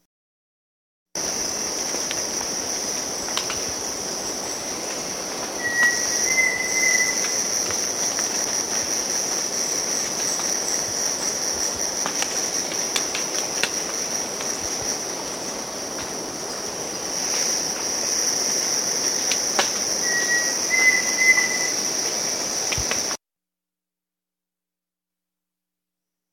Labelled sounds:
White-bellied Antpitta (Grallaria hypoleuca)